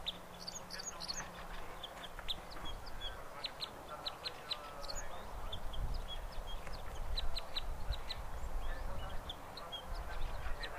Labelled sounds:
Great Tit (Parus major)